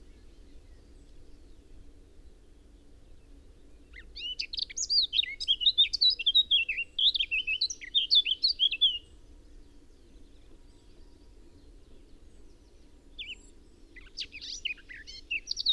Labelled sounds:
Eurasian Blackcap (Sylvia atricapilla)
- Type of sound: song